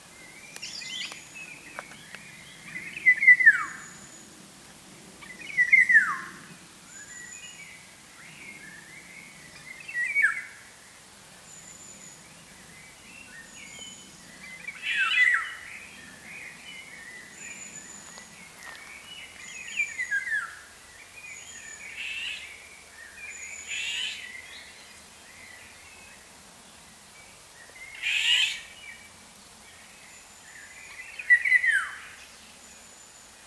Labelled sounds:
Eurasian Golden Oriole (Oriolus oriolus)
- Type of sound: call, song
- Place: Primorski (near Varna), Varna Municipality, Varna, Bulgaria
- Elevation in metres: 150
- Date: 2016-05-11 16:30